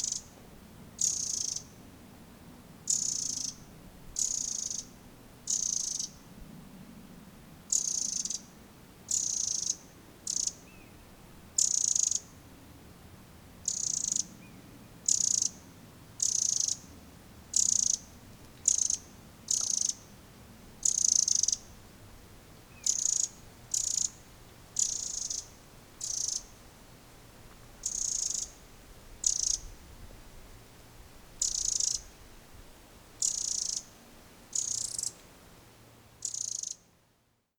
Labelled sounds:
Eurasian Wren (Troglodytes troglodytes)
- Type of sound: alarm call